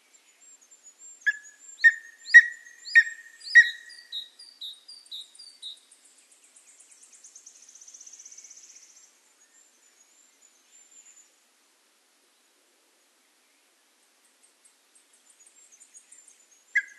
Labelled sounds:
Greater Spotted Eagle (Clanga clanga)
- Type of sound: call